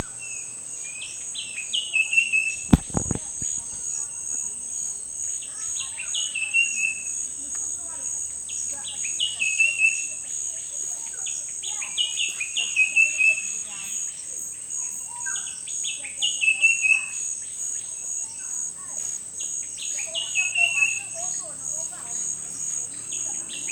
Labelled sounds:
Puvel's Illadopsis (Illadopsis puveli)
- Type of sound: song
- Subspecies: puveli
- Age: adult
- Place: Offinso Forest, Ghana
- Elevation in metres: 300
- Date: 2021-10-31 10:00